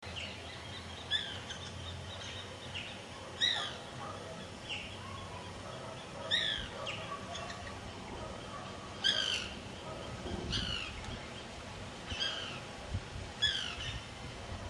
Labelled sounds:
White Woodpecker (Melanerpes candidus)
- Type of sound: call
- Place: Minas, Uruguay
- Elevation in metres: 00
- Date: 2007-07-08 9:40